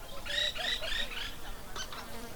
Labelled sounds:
African Grey Woodpecker (Dendropicos goertae)
- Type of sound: call
- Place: Larabanga, West Gonja, Northern Region, Ghana
- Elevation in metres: 170
- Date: 2001-01-27 08:30
- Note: No modification. Near the village, but no exact location